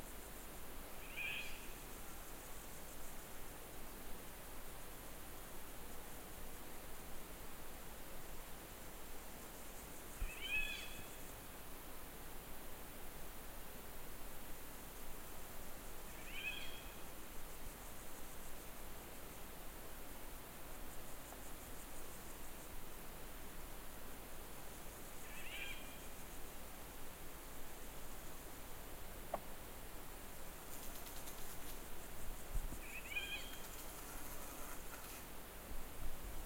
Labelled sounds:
Eurasian Golden Oriole (Oriolus oriolus)
- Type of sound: call
- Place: Dubrava, Brescki rajon, Brest Region, Belarus
- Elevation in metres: 160
- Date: 2022-08-05 19:57